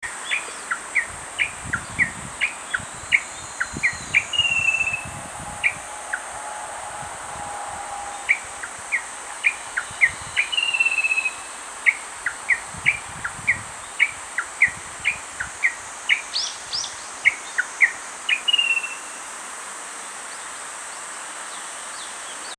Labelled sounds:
Japanese Bush Warbler (Horornis diphone)
- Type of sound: song
- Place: Nago, Okinawa, Japan
- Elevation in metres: 10
- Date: 2019-06-05 18:00